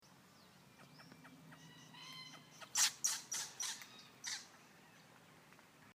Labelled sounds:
Red-capped Parrot (Purpureicephalus spurius)
- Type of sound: flight call
- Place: Fairbridge Village, nr Pinjarra, Australia
- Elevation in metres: 23
- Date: 2016-07-27 16:00